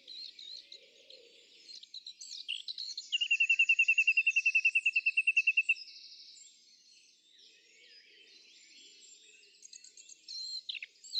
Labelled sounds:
Eurasian Blackcap (Sylvia atricapilla)